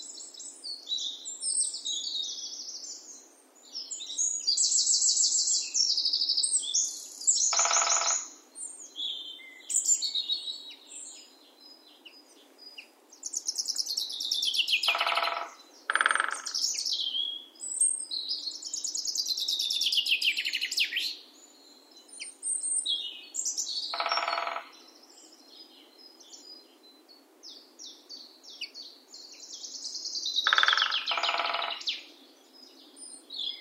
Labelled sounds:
Great Spotted Woodpecker (Dendrocopos major)
- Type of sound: drumming